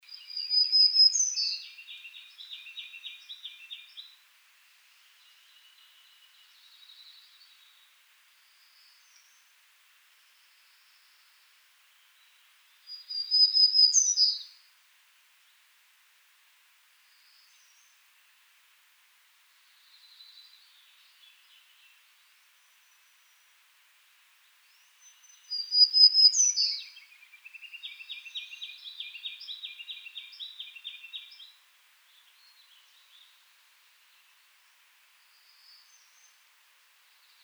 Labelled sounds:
Townsend's Warbler (Setophaga townsendi)
- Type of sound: song
- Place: Banff National Park, Division No. 15, Alberta, Canada
- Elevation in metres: 1400
- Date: 2014-06-10 05:31
- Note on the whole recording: Johnston Canyon; ID presumed; from canopy of tall conifers; species present in the area; Individual No 2 recorded today, 2nd recording of it